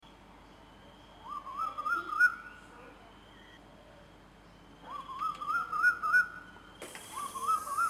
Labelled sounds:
Pacific Koel (Eudynamys orientalis)
- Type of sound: call
- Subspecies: cyanocephalus
- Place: New Lambton, New South Wales, Australia
- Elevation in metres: 50
- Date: 2012-01-14 09:00